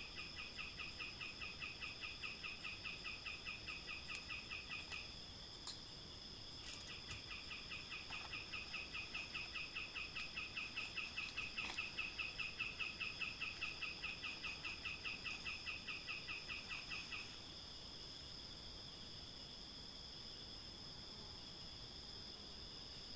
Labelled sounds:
Magdalena Tapaculo (Scytalopus rodriguezi)
- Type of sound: song